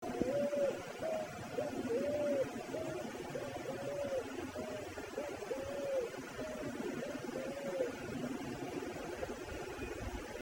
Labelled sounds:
Picazuro Pigeon (Patagioenas picazuro)
- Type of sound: song
- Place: Estância Santa Maria - Jaguarão, Rio Grande do Sul, Brazil
- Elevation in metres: 25
- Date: 2003-12-28